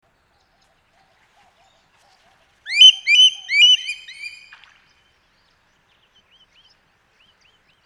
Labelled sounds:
Senegal Thick-knee (Burhinus senegalensis)
- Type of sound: call
- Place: Gibe Gorge, Ethiopia
- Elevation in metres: 1600
- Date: 2015-01-12 07:35
- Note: calls from one of a pair of birds perched long a small side stream off a large river, given as I approached and it flew a short distance